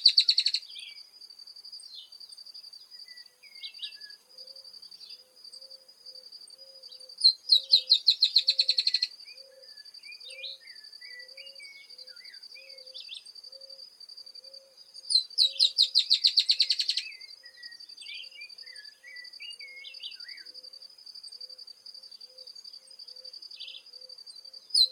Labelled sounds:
Dusky-tailed Antbird (Drymophila malura)
- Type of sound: song